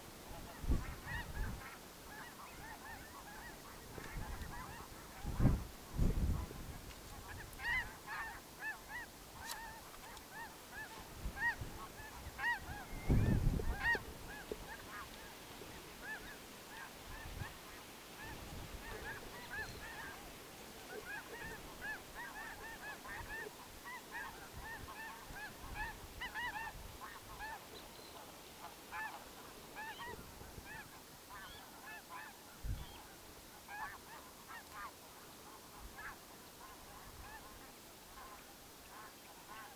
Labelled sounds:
Snow Goose (Anser caerulescens)
- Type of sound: call